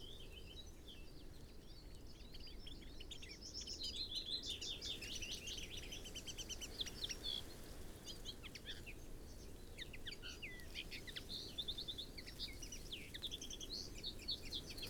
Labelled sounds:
Common Linnet (Linaria cannabina)
- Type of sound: song